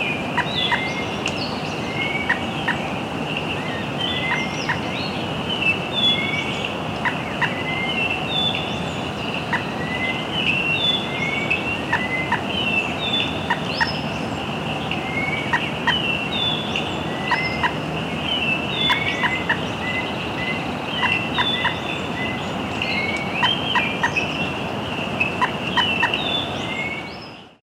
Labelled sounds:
Blackish Tapaculo (Scytalopus latrans)
- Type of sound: song